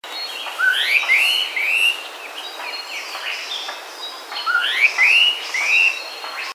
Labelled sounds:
Red-billed Scimitar Babbler (Pomatorhinus ochraceiceps)
- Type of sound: song
- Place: Tam Dao, Vietnam
- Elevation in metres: 1100
- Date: 2009-03-11